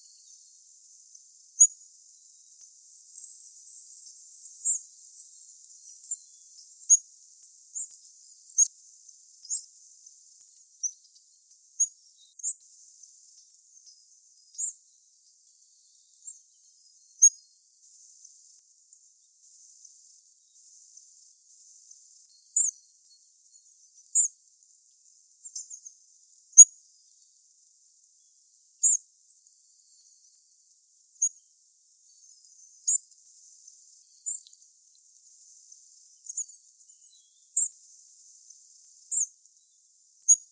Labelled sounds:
Hawfinch (Coccothraustes coccothraustes)
- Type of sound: call
- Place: Magliano in Toscana, Provincia di Grosseto, Toscana, Italy
- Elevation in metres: 140
- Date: 2020-03-16 17:00